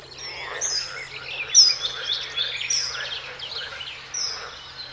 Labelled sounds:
Common Kingfisher (Alcedo atthis)
- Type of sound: flight call
- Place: Alter Flugplatz in Frankfurt-Bonames (near Frankfurt am Main), Darmstadt, Hessen, Germany
- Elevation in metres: 100
- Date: 2021-05-13 09:00